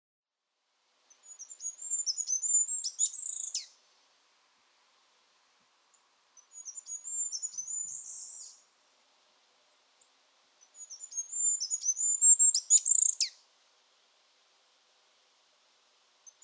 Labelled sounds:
Goldcrest (Regulus regulus)
- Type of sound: song
- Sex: male
- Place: Brumunddal, Langodden, Furnesfjorden, Norway
- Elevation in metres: 120
- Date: 2014-03-05 14:00